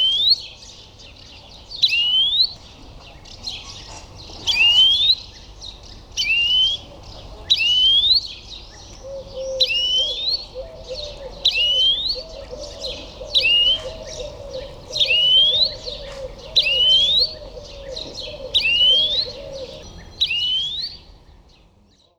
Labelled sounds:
European Greenfinch (Chloris chloris)
- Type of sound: call